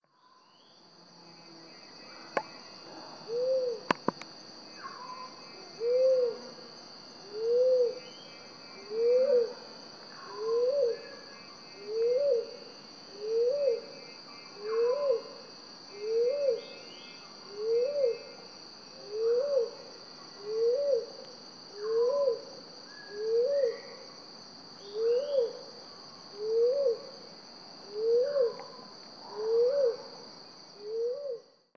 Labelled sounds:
Barred Cuckoo-Dove (Macropygia unchall)
- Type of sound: call
- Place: Bach Ma National Park, Vietnam
- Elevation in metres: 1000
- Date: 2013-09-12 06:00